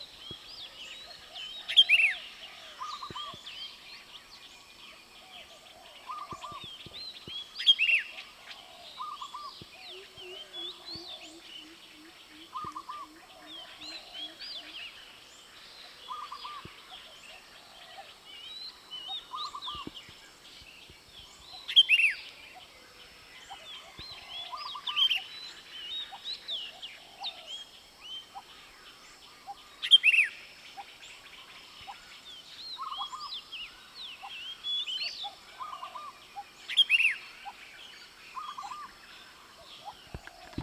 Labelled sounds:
Sooty-headed Bulbul (Pycnonotus aurigaster)
- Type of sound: song
- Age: adult
- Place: Petchaburi, Kaeng Krachan, Kum Nang Phaya Resort and environment, Thailand
- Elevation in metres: 220
- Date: 2023-02-07 07:26